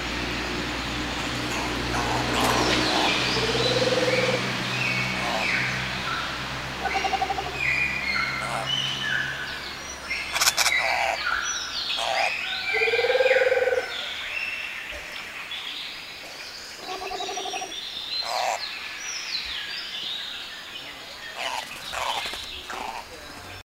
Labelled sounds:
Madagascar Hoopoe (Upupa marginata)